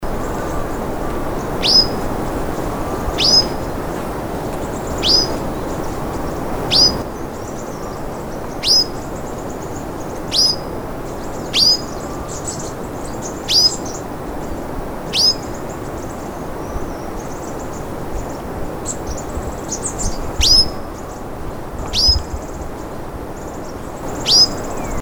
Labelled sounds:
Dark-rumped Rosefinch (Carpodacus edwardsii)
- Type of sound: call
- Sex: male
- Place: Pelela Pass, Bhutan
- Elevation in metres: 3400
- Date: 2019-04-09 10:00